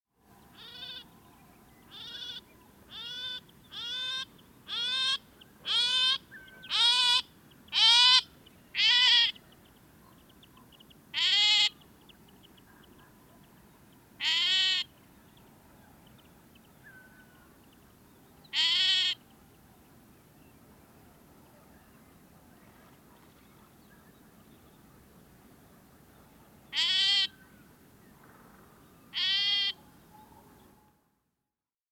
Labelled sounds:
Great Grey Shrike (Lanius excubitor)
- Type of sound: flight call
- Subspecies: excubitor
- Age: adult
- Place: Gmina Kampinos (near Kampinos), warszawski zachodni, mazowieckie, Poland
- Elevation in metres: 90
- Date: 2021-03-05 7:00